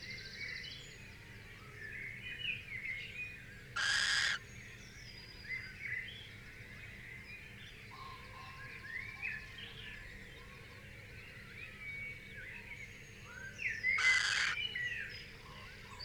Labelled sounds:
Little Owl (Athene noctua)
- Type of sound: call